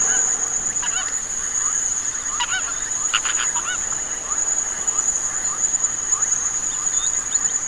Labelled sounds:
American Flamingo (Phoenicopterus ruber)
- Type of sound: call
- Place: Tacarigua dam, Falcon, Venezuela
- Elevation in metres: 0
- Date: 1993-04-24
- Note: ID certainty 100%. (Archiv. tape 3 side B track 24 seq. A)